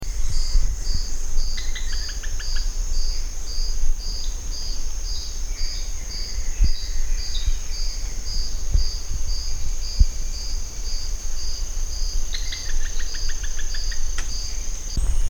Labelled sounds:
White-cheeked Tody-Flycatcher (Poecilotriccus albifacies)
- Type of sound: song
- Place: Pantiacolla Lodge, Manu, Madre de Dios, Peru
- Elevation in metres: 350
- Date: 2003-09-07